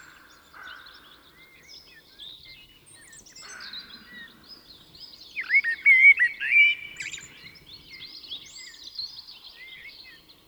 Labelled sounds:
Common Blackbird (Turdus merula)
- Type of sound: song